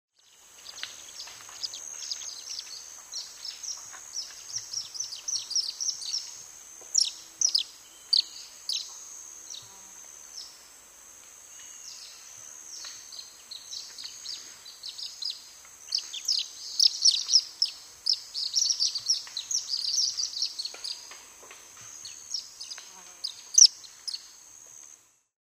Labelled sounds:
Grey-rumped Swift (Chaetura cinereiventris)
- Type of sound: call
- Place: Flor de Inirida, Guainía, Colombia
- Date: 2021-11-19 16:30